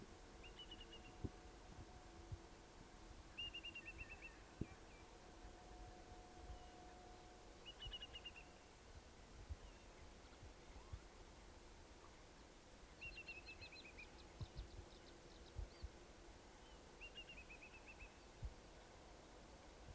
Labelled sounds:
Eurasian Whimbrel (Numenius phaeopus)
- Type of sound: nocturnal flight call
- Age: adult
- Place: Arrondissement d'Abbeville (near Noyelles-sur-Mer), Somme, Hauts-de-France, France
- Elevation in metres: 0
- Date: 2021-04-19 21:51